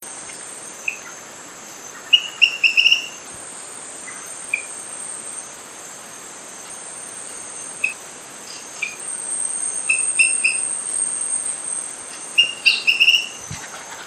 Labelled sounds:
Pelzeln's Tody-Tyrant (Hemitriccus inornatus)
- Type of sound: song
- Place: Presidente Figueiredo, Amazonas, Brazil
- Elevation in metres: 70
- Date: 2019-08-02 10:42